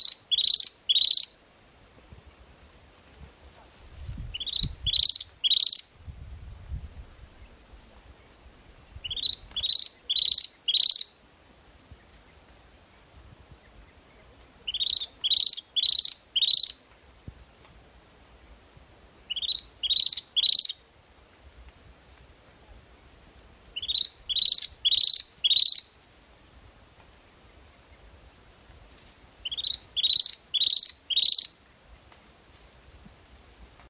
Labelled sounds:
Mouse-colored Thistletail (Asthenes griseomurina)
- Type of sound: alarm call